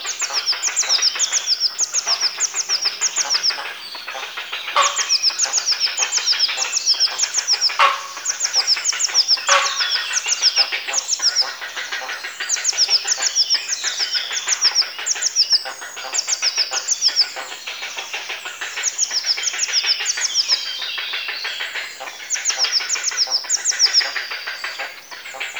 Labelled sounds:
Grey Heron (Ardea cinerea)